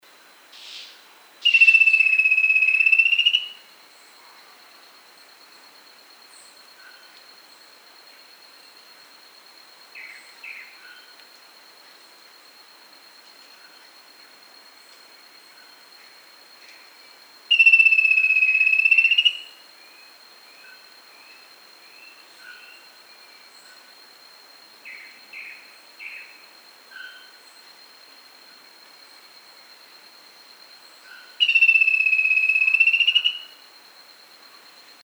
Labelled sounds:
Rufous-capped Antthrush (Formicarius colma)
- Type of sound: song
- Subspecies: ruficeps
- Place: Ubatuba, SP. Corcovado, Brazil
- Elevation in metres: 40
- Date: 1999-09-05 07:25
- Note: Humid forest on the lower slopes of the Serra do Mar